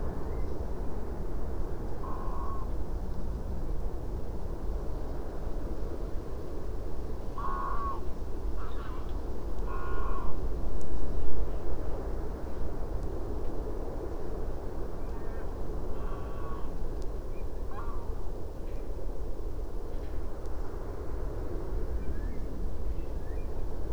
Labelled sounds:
Greylag Goose (Anser anser)
- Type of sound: call